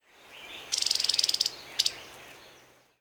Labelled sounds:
Mauritius Fody (Foudia rubra)
- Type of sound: call
- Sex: male
- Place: Alexandra Falls Car Park, Black River Gorges National Park, Savanne District, Mauritius
- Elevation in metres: 650
- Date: 2017-10-04 18:00
- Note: A male bringing materials to its nest. High-pass filtered (1000Hz, 6dB)